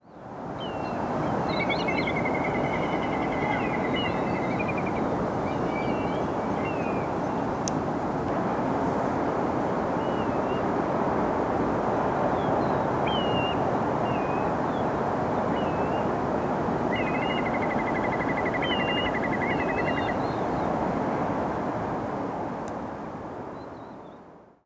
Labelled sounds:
Eurasian Whimbrel (Numenius phaeopus)
- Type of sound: call
- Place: Torre D'Aires, Luz de Tavira, Tavira, Faro District, Portugal
- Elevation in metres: 0
- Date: 2024-01-25 17:59